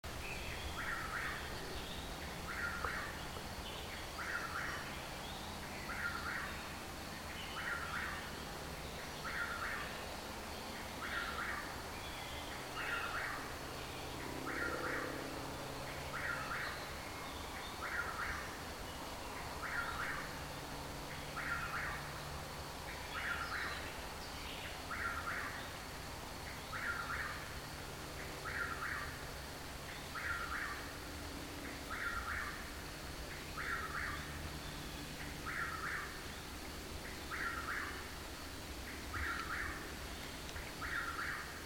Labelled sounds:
Chuck-will's-widow (Antrostomus carolinensis)
- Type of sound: call, song
- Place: Tillinghast Pond Management Area (near West Greenwich), Kent County, Rhode Island, United States
- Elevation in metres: 130
- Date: 2022-06-01 08:30
- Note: Calling and singing in same area with A. vociferus in close proximity